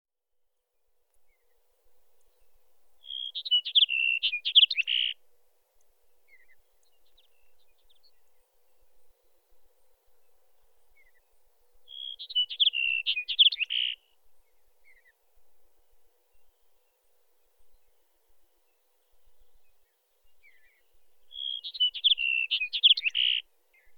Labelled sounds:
Sagebrush Sparrow (Artemisiospiza nevadensis)
- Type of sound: song
- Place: Little Firehole Road, Flaming Gorge NRA, Wyoming, United States
- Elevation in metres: 1645
- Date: 2008-06-29 07:15